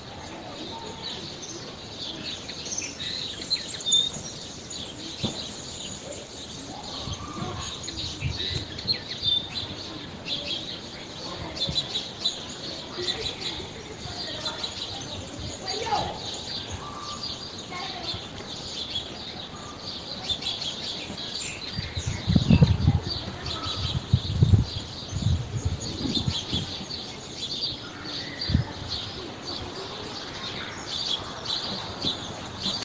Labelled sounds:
Common Linnet (Linaria cannabina)
- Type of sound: song